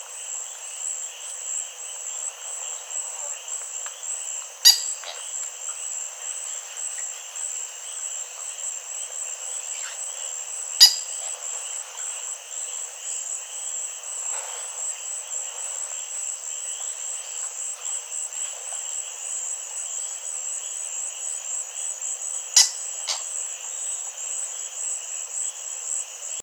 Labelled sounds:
Little Cuckoo (Coccycua minuta)
- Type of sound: call